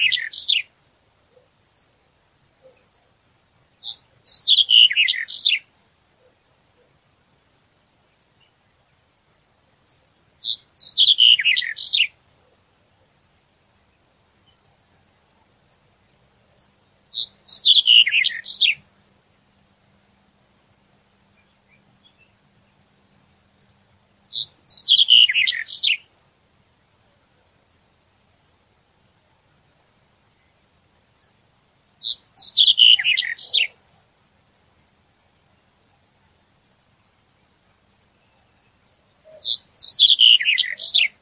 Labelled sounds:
Black-headed Bunting (Emberiza melanocephala)
- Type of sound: song